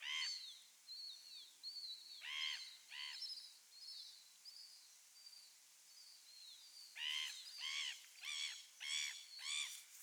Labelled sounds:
Black-headed Gull (Chroicocephalus ridibundus)
- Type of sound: call